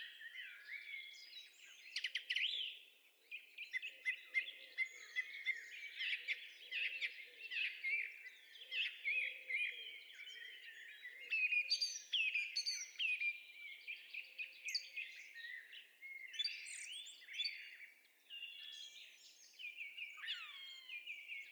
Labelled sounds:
Song Thrush (Turdus philomelos)
- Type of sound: song